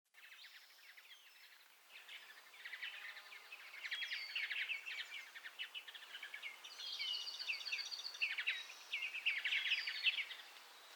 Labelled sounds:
Western Bluebird (Sialia mexicana)
- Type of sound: call
- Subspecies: occidentalis
- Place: Santa Ana River Valley, San Bernardino Mountains, United States
- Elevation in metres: 2100
- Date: 2001-06-03 10:50
- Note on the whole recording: chatter and calls; interval altered at 0:31